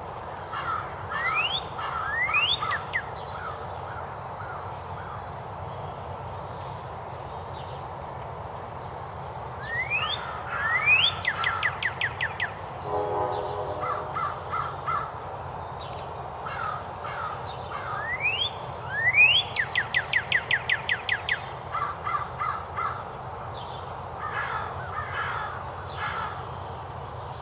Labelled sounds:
Northern Cardinal (Cardinalis cardinalis)
- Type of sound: song